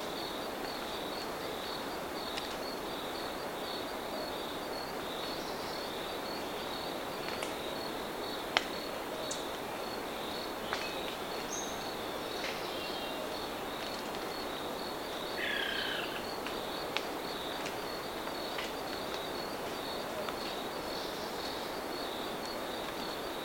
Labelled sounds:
Collared Trogon (Trogon collaris)
- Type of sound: song